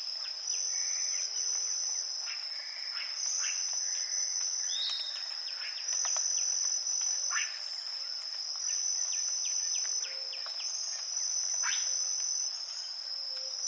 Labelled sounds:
Tataupa Tinamou (Crypturellus tataupa)
- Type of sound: song